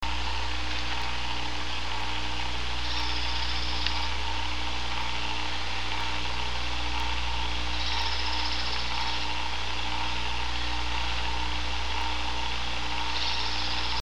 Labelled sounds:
Silvery-flanked Antwren (Myrmotherula luctuosa)
- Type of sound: alarm call
- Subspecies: luctuosa
- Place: Parque Dois Irmãos, Recife, Pernambuco, Brazil
- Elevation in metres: 0
- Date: 2006-07-02 10:45